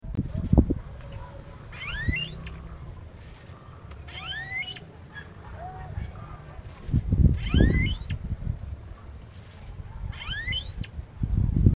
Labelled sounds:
Smooth-billed Ani (Crotophaga ani)
- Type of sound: alarm call
- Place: Gravado no Olho Dagua Mago-Pão de Açúcar-Alagoas-Brasil, Brazil
- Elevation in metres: 80
- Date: 2012-12-12 05:30